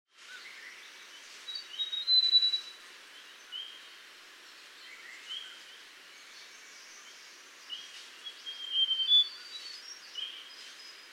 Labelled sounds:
Mountain Tailorbird (Phyllergates cucullatus)
- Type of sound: song
- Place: Eagle Nest, Bompu camp area, Arrunachal Pradesh, India
- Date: 2018-04-01 10:30